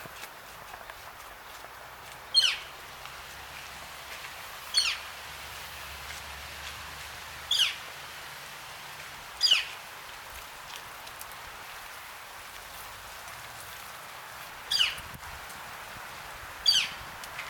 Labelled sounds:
Northern Flicker (Colaptes auratus)
- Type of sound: call
- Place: Swan Lake, Victoria, B.C., Canada
- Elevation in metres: 10
- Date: 2021-11-08 13:30